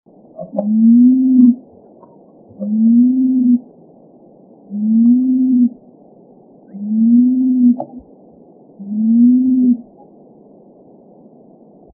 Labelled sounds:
Yellow-legged Pigeon (Columba pallidiceps)
- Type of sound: call
- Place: Hauta, Makira, Solomon Islands
- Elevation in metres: 900
- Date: 2017-07-14 10:00